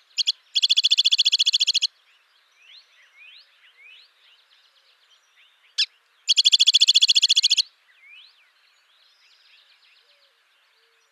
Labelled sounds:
Canyon Towhee (Melozone fusca)
- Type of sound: song